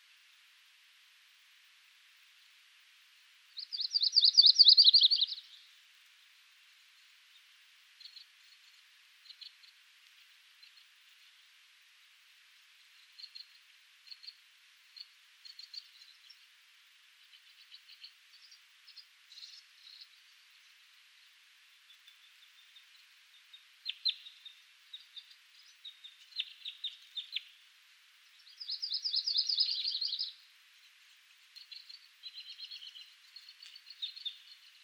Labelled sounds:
Myrtle Warbler (Setophaga coronata)
- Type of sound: song